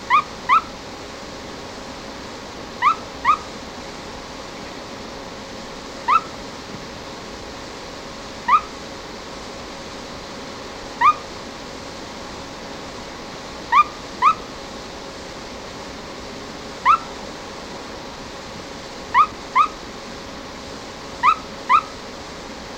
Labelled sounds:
Blackish Tapaculo (Scytalopus latrans)
- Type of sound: call